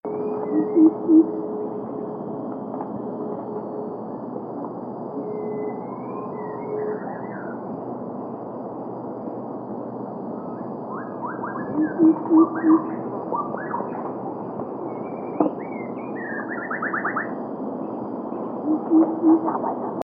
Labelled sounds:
Greater Coucal (Centropus sinensis)
- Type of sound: song
- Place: Pulau Ubin, Singapore
- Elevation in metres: 15
- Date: 2020-03-20 11:47